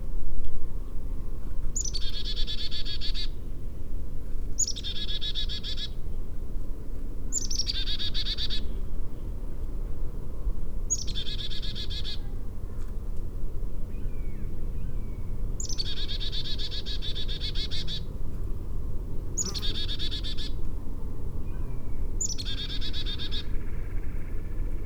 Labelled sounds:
Black-capped Chickadee (Poecile atricapillus)